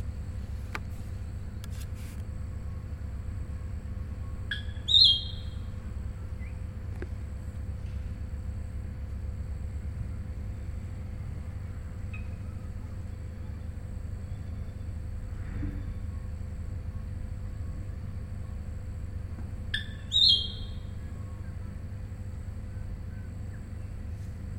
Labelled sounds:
Palm Cockatoo (Probosciger aterrimus)
- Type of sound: call